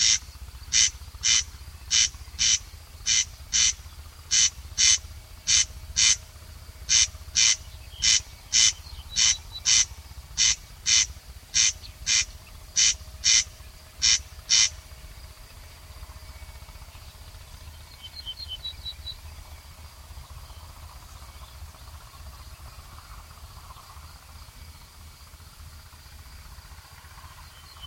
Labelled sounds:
Corn Crake (Crex crex)
- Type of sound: song